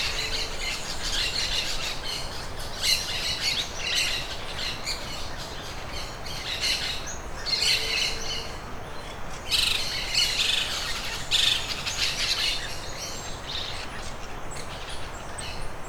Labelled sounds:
Orange-chinned Parakeet (Brotogeris jugularis)
- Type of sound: song
- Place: El Valle de Antón, Coclé Province, Panama
- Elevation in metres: 600
- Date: 2018-09-03 08:10
- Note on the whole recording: Many parakeets singing in trees about 40 m from me